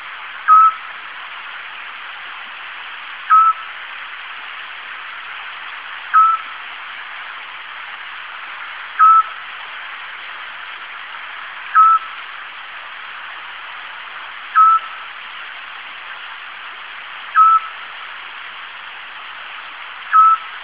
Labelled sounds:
Eurasian Scops Owl (Otus scops)
- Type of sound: song